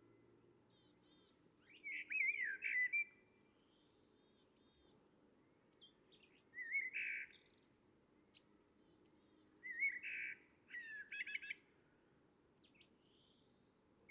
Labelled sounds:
Common Blackbird (Turdus merula)
- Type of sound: song